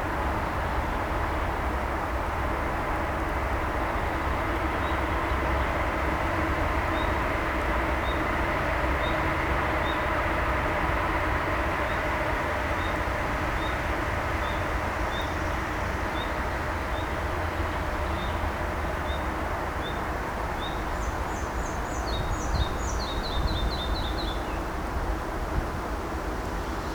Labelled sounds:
Red-breasted Flycatcher (Ficedula parva)
- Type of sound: song